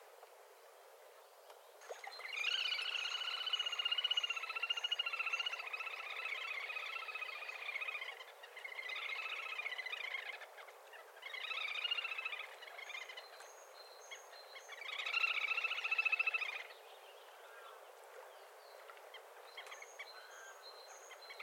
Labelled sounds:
Little Grebe (Tachybaptus ruficollis)
- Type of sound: song
- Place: Highland, Scotland, United Kingdom
- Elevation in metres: 220
- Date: 2016-05-07 07:00